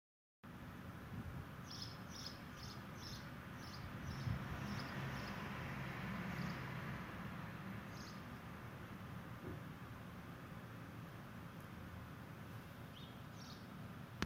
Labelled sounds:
Italian Sparrow (Passer italiae)
- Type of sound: song
- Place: Arezzo, Provincia di Arezzo, Toscana, Italy
- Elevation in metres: 260
- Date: 2021-03-21 10:30